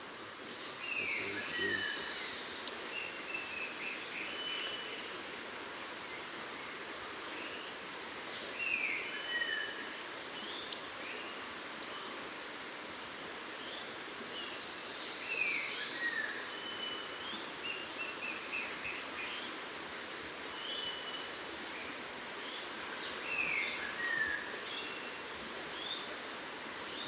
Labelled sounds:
Orange-billed Sparrow (Arremon aurantiirostris)
- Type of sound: song
- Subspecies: spectabilis
- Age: adult
- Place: Waqanki Lodge, Peru
- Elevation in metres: 1000
- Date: 2022-11-12 06:30